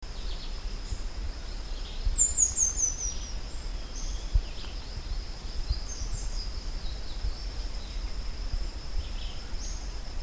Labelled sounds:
Pin-tailed Manakin (Ilicura militaris)
- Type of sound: song
- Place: Angelina, Santa Catarina, Brazil
- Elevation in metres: 830
- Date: 2010-01-27 12:00